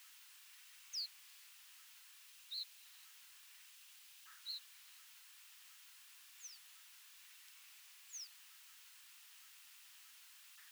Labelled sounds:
Common Reed Bunting (Emberiza schoeniclus)